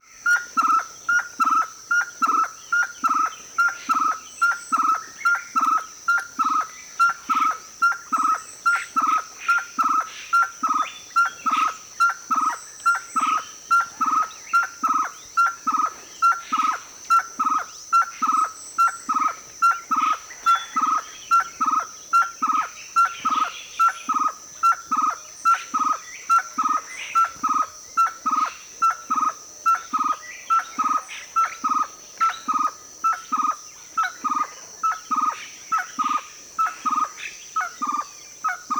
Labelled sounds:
Chestnut-headed Crake (Rufirallus castaneiceps)
- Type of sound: song
- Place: Madre de Dios, CICRA-Los Amigos Research Station, Peru
- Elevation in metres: 280
- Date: 2010-08-21